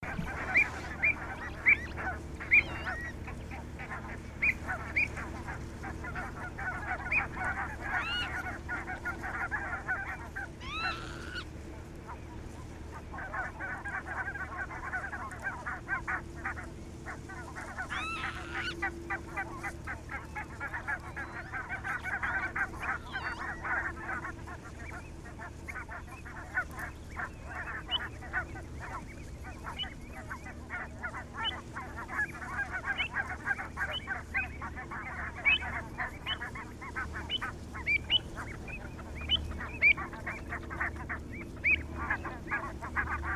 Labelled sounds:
Pied Avocet (Recurvirostra avosetta)
- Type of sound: call
- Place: Äspet Nature reserve, Sweden
- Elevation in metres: 0
- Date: 2022-03-29 12:00